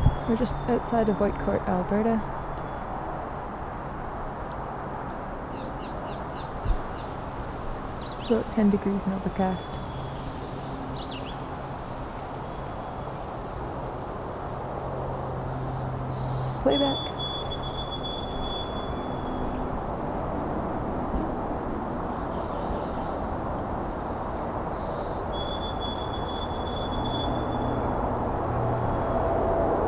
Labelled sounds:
White-throated Sparrow (Zonotrichia albicollis)
- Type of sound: song